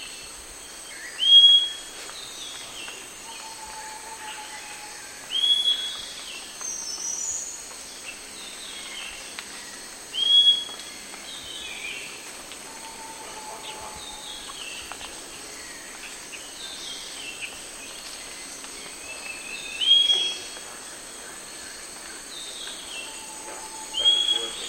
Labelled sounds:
Rufous-winged Philentoma (Philentoma pyrhoptera)
- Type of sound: song
- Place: Taman Negara, Pahang, Malaysia
- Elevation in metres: 100
- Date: 2013-09-10 10:30